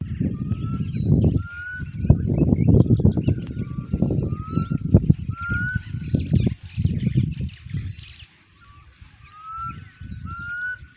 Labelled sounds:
Black Cuckoo (Cuculus clamosus)
- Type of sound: song
- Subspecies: gabonensis
- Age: adult
- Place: Mandegee farm, oloitoktok, Kenya
- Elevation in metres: 1500
- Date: 2021-12-12 8:12